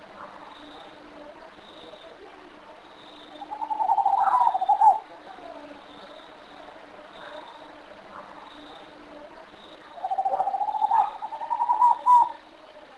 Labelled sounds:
Tropical Screech Owl (Megascops choliba)
- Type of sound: song
- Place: Altamira, Barinas, Venezuela
- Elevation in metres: 120
- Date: 1997-01-11 00:00